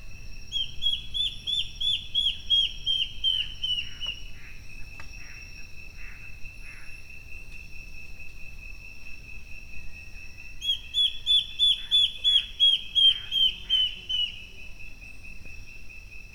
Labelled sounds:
Black-faced Antbird (Myrmoborus myotherinus)
- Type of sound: song